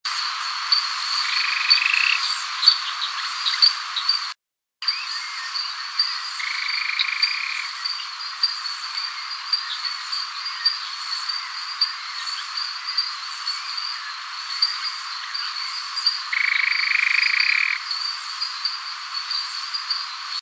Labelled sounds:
Yellow Tyrannulet (Capsiempis flaveola)
- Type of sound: song
- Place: Fazenda Angelim, Ubatuba SP, Brazil
- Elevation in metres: 60
- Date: 1999-10-10 00:00